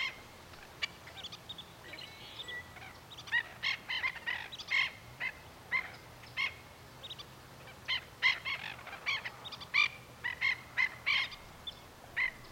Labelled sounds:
Black-necked Stilt (Himantopus mexicanus)
- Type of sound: call